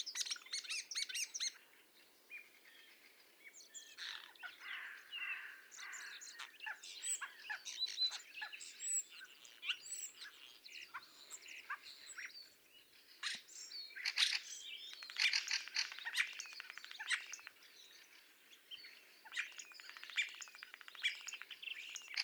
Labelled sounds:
Common Starling (Sturnus vulgaris)
- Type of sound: song